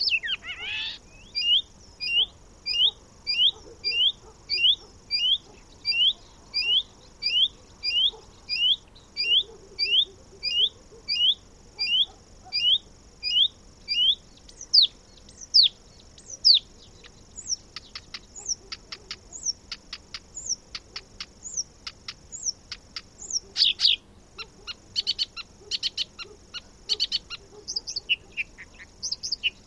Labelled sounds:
Blyth's Reed Warbler (Acrocephalus dumetorum)
- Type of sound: song